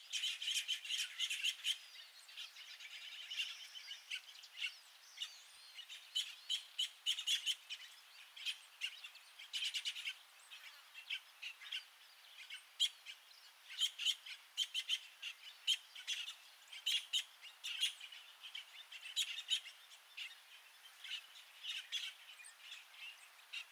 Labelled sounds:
White-billed Buffalo Weaver (Bubalornis albirostris)
- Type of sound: call
- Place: Lac Rose, Rufisque, Senegal
- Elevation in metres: 2
- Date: 2015-08-08 14:45